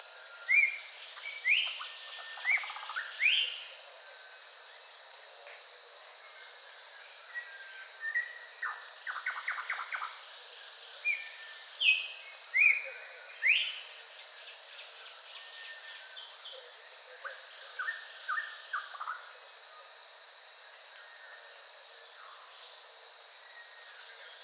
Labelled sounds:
Slender-billed Greenbul (Stelgidillas gracilirostris)
- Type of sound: song
- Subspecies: gracilirostris
- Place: Ngogo Research Camp, Kibale National Park, Kabarole, Western Region, Uganda
- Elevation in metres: 1400
- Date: 2013-03-03 06:30